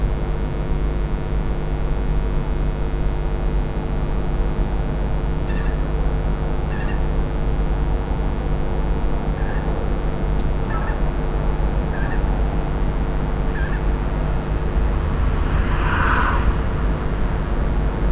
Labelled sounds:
Greater White-fronted Goose (Anser albifrons)
- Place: Moeskroen, Henegouwen, Waals Gewest, Belgium
- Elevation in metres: 40
- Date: 2021-11-22 23:00